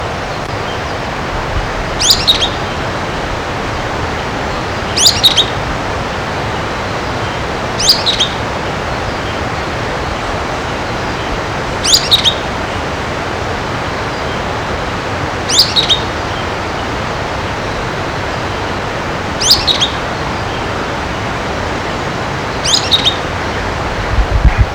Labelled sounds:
Golden-crowned Flycatcher (Myiodynastes chrysocephalus)
- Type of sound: song
- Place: San Pedro (i.e. Cock of the Rock Lodge), Manu Road (1500-1700), Peru
- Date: 2001-10-15